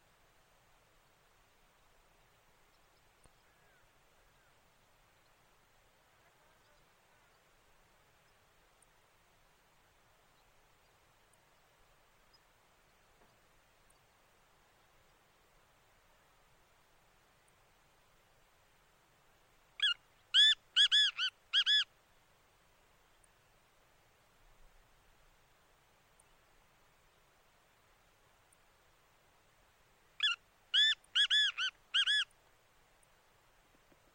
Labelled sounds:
Black Francolin (Francolinus francolinus)